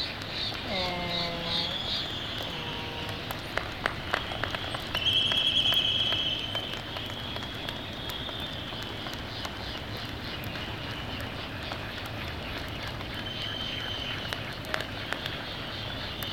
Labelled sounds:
Laysan Albatross (Phoebastria immutabilis)